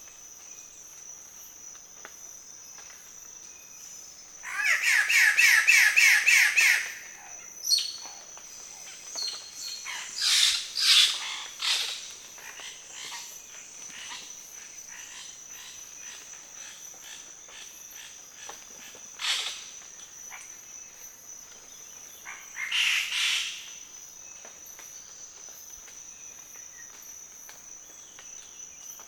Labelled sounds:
Standardwing (Semioptera wallacii)
- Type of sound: song